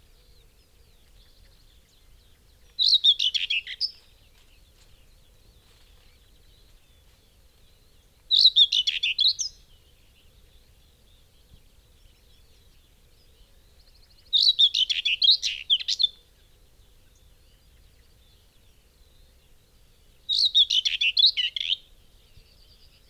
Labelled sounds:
Common Whitethroat (Curruca communis)